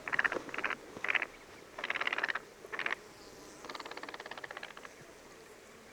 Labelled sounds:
Great Egret (Ardea alba)
- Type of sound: flight call
- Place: Durgun, Khovd, Mongolia
- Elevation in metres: 1200
- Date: 2022-09-03 09:00